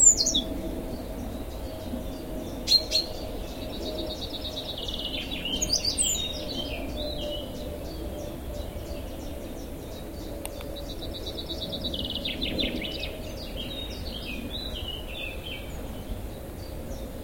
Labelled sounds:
Eurasian Wren (Troglodytes troglodytes)
- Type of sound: song